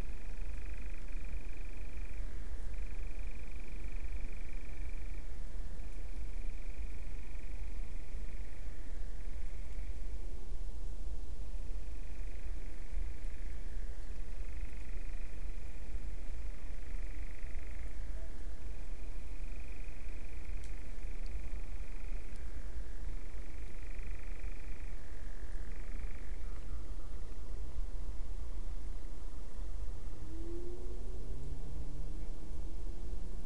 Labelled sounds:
European Nightjar (Caprimulgus europaeus)